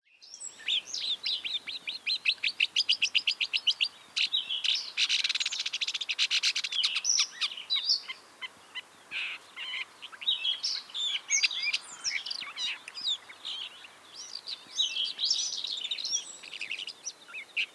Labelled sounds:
Isabelline Shrike (Lanius isabellinus)
- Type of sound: song
- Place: Babafaraji, Razavi Khorasan Province, Iran
- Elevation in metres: 950
- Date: 2022-05-05 10:40